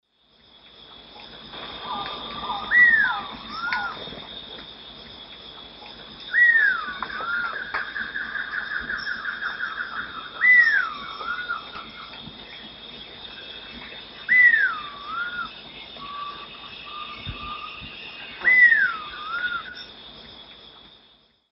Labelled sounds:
Dusky-tailed Flatbill (Ramphotrigon fuscicauda)
- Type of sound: call
- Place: Madre de Dios: on river at Cocha Juarez, Manu, Peru
- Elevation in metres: 340